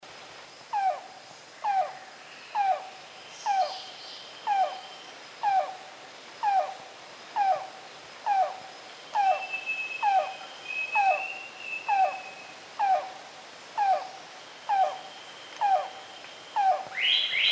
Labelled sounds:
Pearly-breasted Cuckoo (Coccyzus euleri)
- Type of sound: call, song
- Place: Estação Ecológica de Murici, Murici, Alagoas, Brazil
- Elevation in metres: 600
- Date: 2017-11-05 6:40
- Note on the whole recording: DCB 742-19